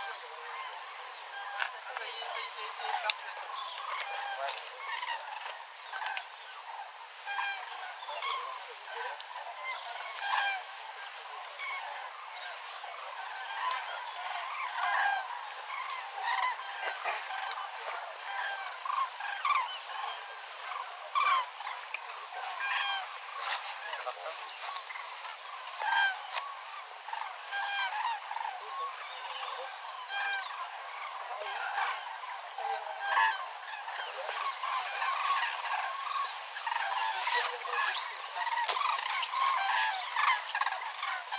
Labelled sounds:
Common Crane (Grus grus)
- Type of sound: flight call